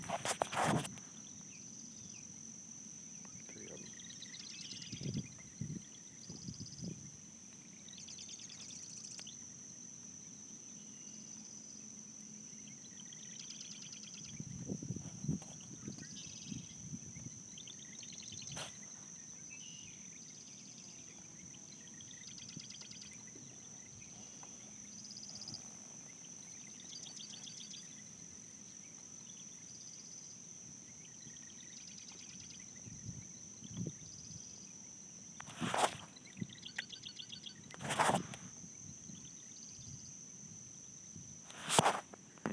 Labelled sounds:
Marsh Wren (Cistothorus palustris)
- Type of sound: song
- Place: Spanish River, Mobile, Mobile County, Alabama, United States
- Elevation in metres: 0
- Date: 2015-05-13 08:30
- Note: Breeding individual, recorded near active nest with young. Habitat dominated by Spartina cynosuroides (Giant Cordgrass). Site located at the historical northern extent of Polecat Bay, just off the Spanish River on Blakeley Island. Several individuals countersinging in the area, not all audible in the recording. Recorded using iPhone 5s internal mic and RODE REC app